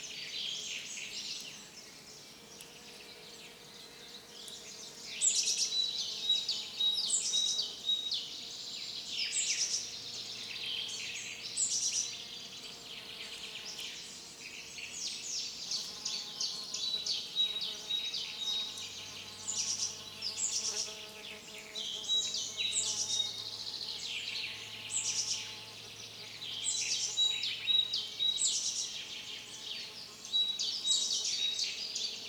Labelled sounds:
Great Tit (Parus major)
- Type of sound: song